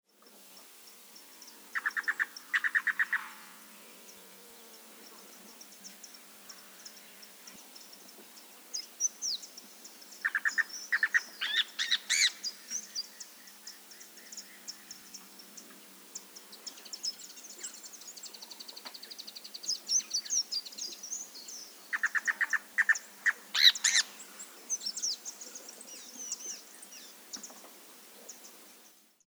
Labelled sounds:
Abyssinian Scimitarbill (Rhinopomastus minor)
- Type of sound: call
- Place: Ruaha National Park, Iringa, Tanzania
- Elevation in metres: 900
- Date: 2011-11-02 07:58
- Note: One adult calling while foraging in dry open woodland